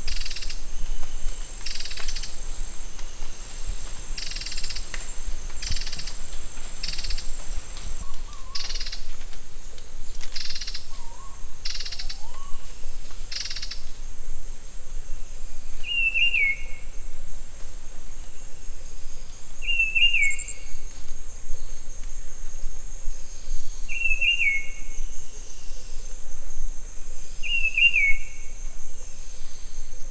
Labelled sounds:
White-breasted Wood Wren (Henicorhina leucosticta)
- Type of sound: song